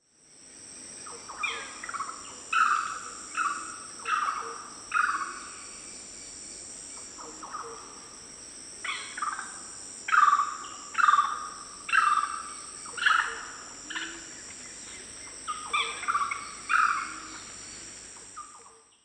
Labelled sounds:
Orange-footed Scrubfowl (Megapodius reinwardt)
- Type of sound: song
- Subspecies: castanonotus
- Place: Stewart Creek Valley, Queensland, Australia
- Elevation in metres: 20
- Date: 2013-11-21 05:00